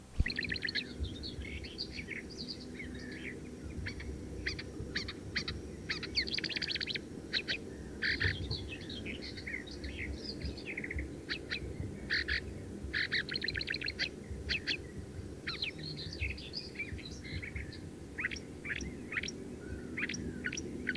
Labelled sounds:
Marsh Warbler (Acrocephalus palustris)
- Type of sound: song
- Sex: male
- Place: Ödeshög Municipality, Östergötland County, Sweden
- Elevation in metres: 100
- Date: 1978-06-02 02:00
- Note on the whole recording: SNR: 34,6dB(ISO/ITU)